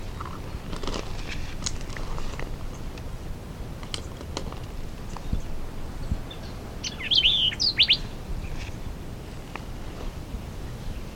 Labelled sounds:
White-eyed Vireo (Vireo griseus)
- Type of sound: song
- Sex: male
- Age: adult
- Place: Brownsville, Cameron County, Texas, United States
- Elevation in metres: 0
- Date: 1999-04-11 09:30
- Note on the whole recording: Recorded by Robert Benson and Lisa Christ. Single male